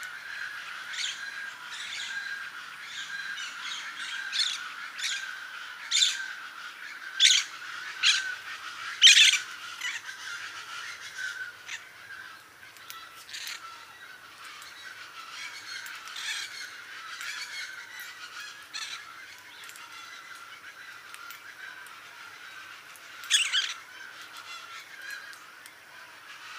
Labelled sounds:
Green Parakeet (Psittacara holochlorus)